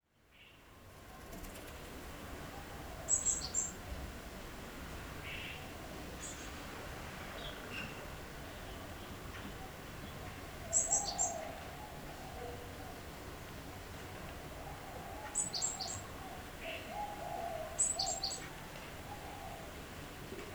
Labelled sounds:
Japanese Tit (Parus minor)
- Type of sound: call
- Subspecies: minor
- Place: Tianlin Community, Shanghai, China
- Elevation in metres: 10
- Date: 2022-12-07 11:12